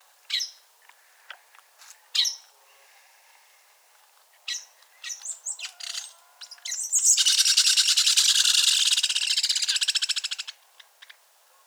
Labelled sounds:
White-throated Towhee (Melozone albicollis)
- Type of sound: call
- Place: Oaxaca de Juárez, Santa Cruz Xoxocotlán, Oaxaca, Mexico
- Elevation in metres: 1900
- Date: 2024-02-27 06:21